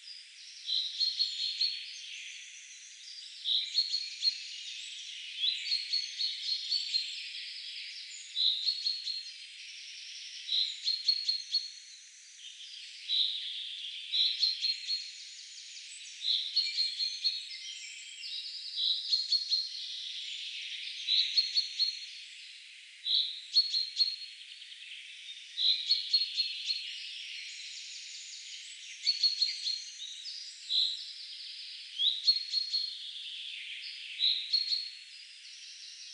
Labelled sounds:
Common Chaffinch (Fringilla coelebs)